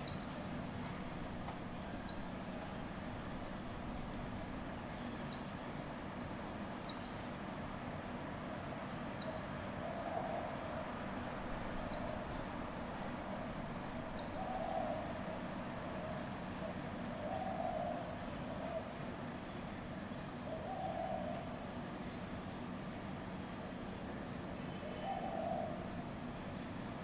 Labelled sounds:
Swinhoe's White-eye (Zosterops simplex)